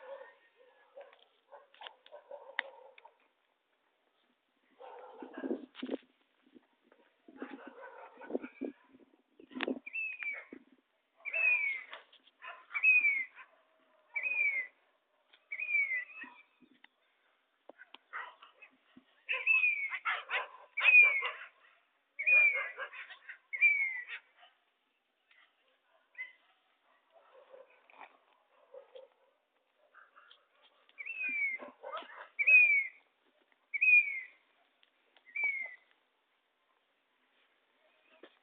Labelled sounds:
Grey-bellied Cuckoo (Cacomantis passerinus)
- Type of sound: call